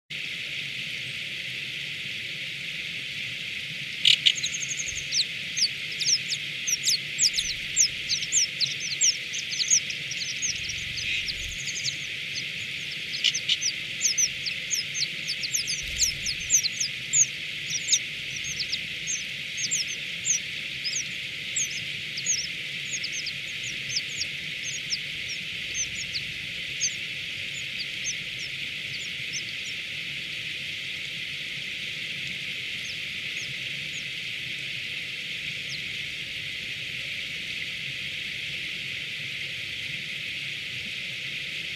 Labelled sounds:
White-throated Dipper (Cinclus cinclus)
- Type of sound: begging call, call
- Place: Selva de Irati, Spain
- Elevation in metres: 800
- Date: 2017-04-28